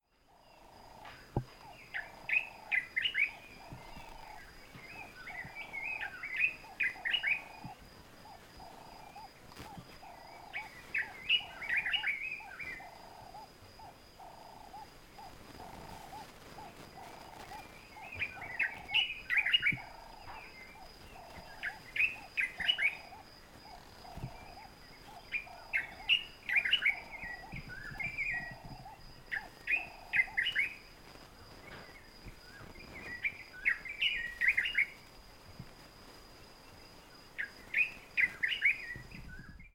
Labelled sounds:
Dark-capped Bulbul (Pycnonotus tricolor)
- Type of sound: call
- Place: Karatu, Arusha Region, Tanzania
- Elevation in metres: 1300
- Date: 2019-02-13 06:30
- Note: Calling at dawn